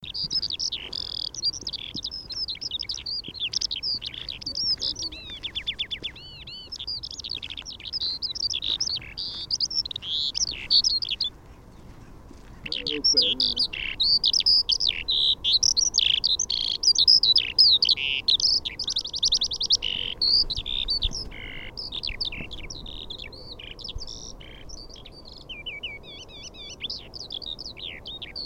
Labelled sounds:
Eurasian Skylark (Alauda arvensis)
- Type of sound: song
- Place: Kristianstad Municipality, Skåne län, Sweden
- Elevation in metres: 0
- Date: 2023-04-12 14:00